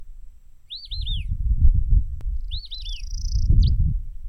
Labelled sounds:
White-faced Whistling Duck (Dendrocygna viduata)
- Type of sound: song
- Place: Mabamba Swamp, Uganda
- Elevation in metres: 1100
- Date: 2023-06-24 16:00